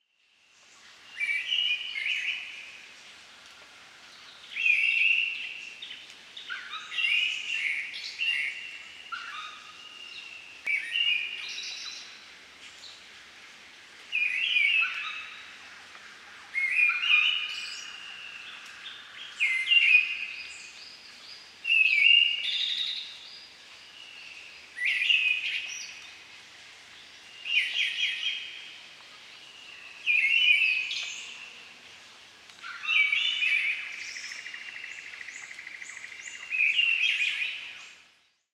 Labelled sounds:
Bassian Thrush (Zoothera lunulata)
- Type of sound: song
- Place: Royal National Park (near Wollongong), New South Wales, Australia
- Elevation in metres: 40
- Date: 2013-09-02 06:30